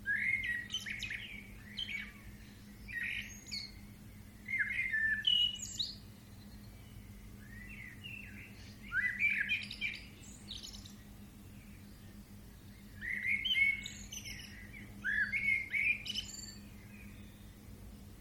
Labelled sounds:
Common Blackbird (Turdus merula)
- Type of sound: song